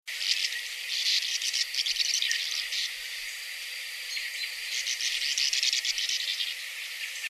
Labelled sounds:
Sand Martin (Riparia riparia)
- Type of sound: call
- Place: Bensalem Township (near Delanco), Burlington County, New Jersey, United States
- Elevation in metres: 0
- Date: 2012-05-23 10:30